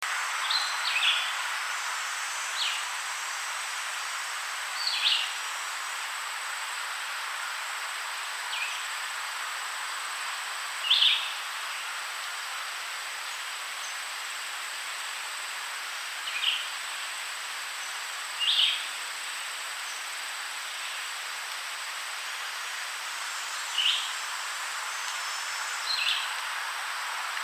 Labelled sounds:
Red-eyed Vireo (Vireo olivaceus)
- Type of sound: song
- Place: Lake Wallenpuapak House, Pike County, Pennsylvania, United States
- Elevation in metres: 380
- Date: 2018-08-05 12:03